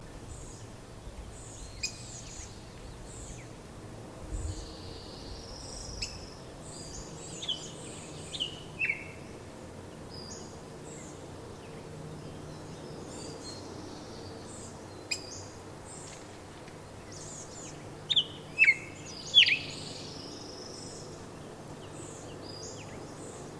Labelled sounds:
Black-headed Grosbeak (Pheucticus melanocephalus)
- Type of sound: call, song
- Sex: male
- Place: Burma Drive, Nanaimo, British Columbia, Canada
- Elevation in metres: 130
- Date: 2016-06-07 14:00
- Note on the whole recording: While recording for XC320703, a Black-headed Grosbeak flew right over the camera/microphone producing a good quality image. The Grosbeak was foraging while it was calling in low-lying bushes/trees about 3 meters high. A second Black-headed Grosbeak can be heard singing in the distance which may have influenced the primary bird's call. The primary Grosbeak spent about 2 minutes near where I was recording and then moved further away for the remainder